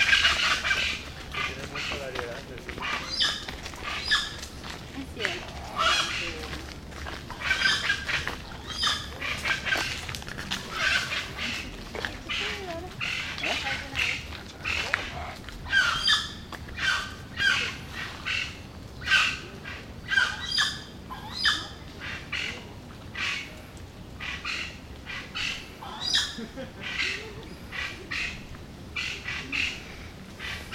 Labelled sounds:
Plain Chachalaca (Ortalis vetula)